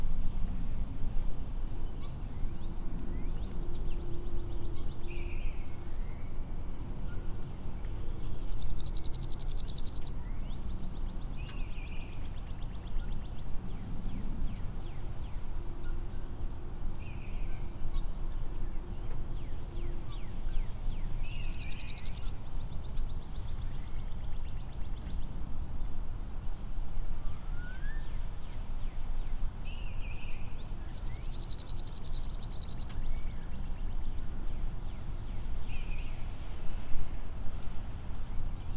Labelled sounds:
Chipping Sparrow (Spizella passerina)
- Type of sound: song
- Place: 9 (near Shreveport), Caddo Parish, Louisiana, United States
- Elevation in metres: 60
- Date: 2015-04-06 07:50